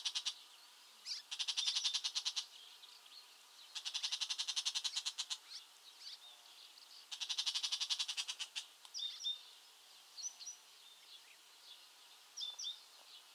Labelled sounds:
Woodchat Shrike (Lanius senator)